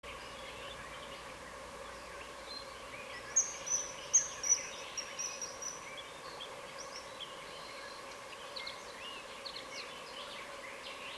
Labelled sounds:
Common Kingfisher (Alcedo atthis)
- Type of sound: call, flight call
- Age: adult
- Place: Siyava, Poretskiy Rayon, Chuvashia Republic, Russian Federation
- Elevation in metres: 80
- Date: 2023-07-09 05:00